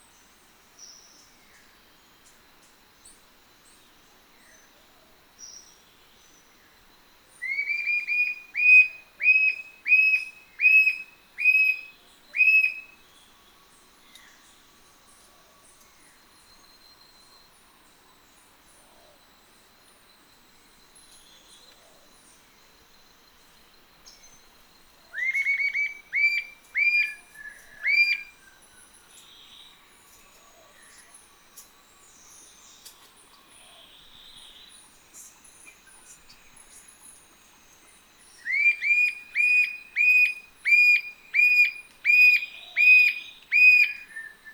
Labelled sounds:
Coppery-chested Jacamar (Galbula pastazae)
- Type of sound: song